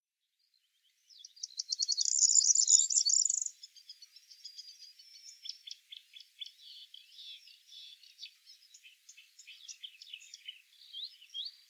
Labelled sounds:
Corn Bunting (Emberiza calandra)
- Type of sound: song
- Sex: male
- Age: adult
- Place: Nordfriesland (near Braderup), Schleswig-Holstein, Germany
- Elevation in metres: 0
- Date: 2020-05-26 07:30